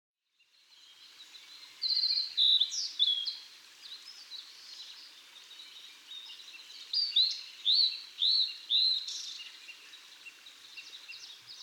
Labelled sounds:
Blue-and-white Flycatcher (Cyanoptila cyanomelana)
- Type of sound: song
- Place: Karuizawa forest, Nagano Prefecture, Japan
- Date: 2015-05-18 5:30